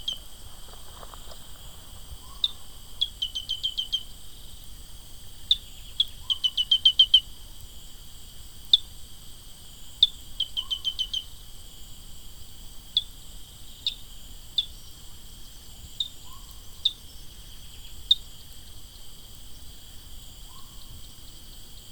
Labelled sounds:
Grey-breasted Crake (Laterallus exilis)
- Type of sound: call